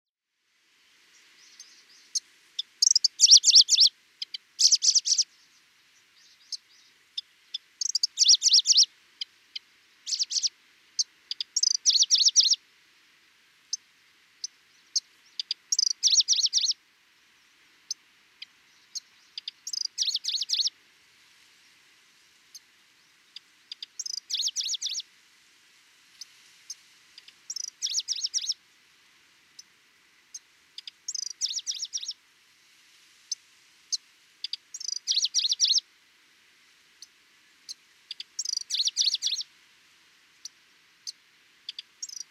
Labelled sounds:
Styan's Grasshopper Warbler (Helopsaltes pleskei)
- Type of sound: song
- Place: Izu Cape, Miyakejima, Japan
- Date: 2015-05-21 6:30